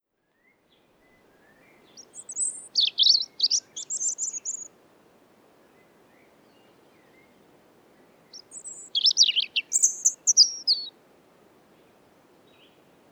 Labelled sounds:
European Robin (Erithacus rubecula)
- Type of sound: song
- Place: Pala, Kuusalu Parish, Harju maakond, Estonia
- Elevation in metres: 80
- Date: 2021-04-15 19:30